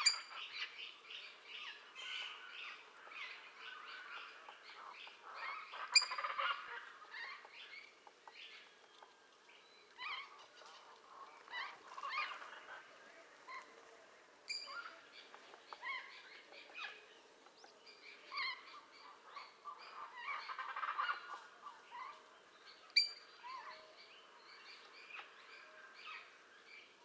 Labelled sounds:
Rufous-bellied Chachalaca (Ortalis wagleri)
- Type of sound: song